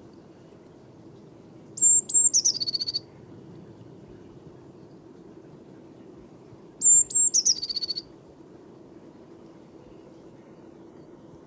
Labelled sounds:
Eurasian Blue Tit (Cyanistes caeruleus)
- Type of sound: song